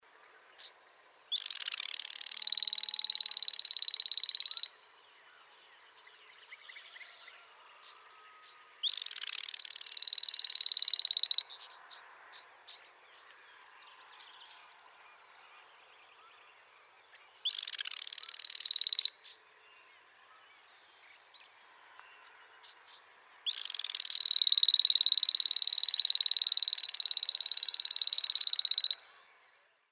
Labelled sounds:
Lark-like Brushrunner (Coryphistera alaudina)
- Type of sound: song
- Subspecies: alaudina
- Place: Barra do Quaraí, Brazil
- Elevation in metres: 50
- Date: 2004-08-28 8:28
- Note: Espinilho parland